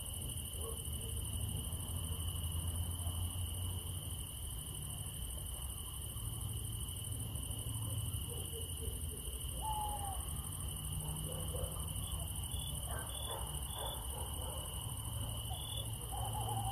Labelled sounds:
Tawny Owl (Strix aluco)
- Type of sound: song